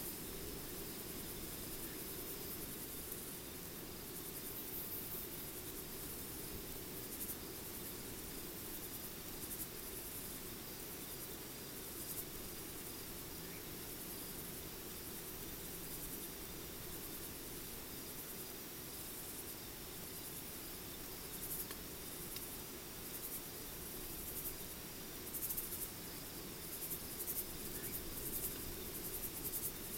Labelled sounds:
European Nightjar (Caprimulgus europaeus)
- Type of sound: nocturnal flight call
- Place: EIN Alta Garrotxa - Coll de Malrem, Spain
- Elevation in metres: 1100
- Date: 2020-08-10 01:31